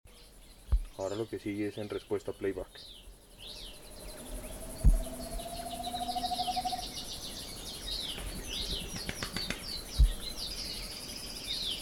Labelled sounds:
Undulated Antpitta (Grallaria squamigera)
- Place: La Cristalina, Colombia
- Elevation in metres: 3100
- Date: 2002-02-21